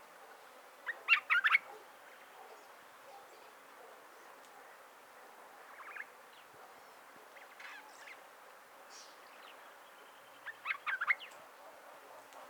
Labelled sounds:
Dark-capped Bulbul (Pycnonotus tricolor)
- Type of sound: subsong
- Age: adult
- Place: Mpala Research Centre Campsite, Laikipia County, Kenya
- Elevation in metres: 1700
- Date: 2022-08-26 07:00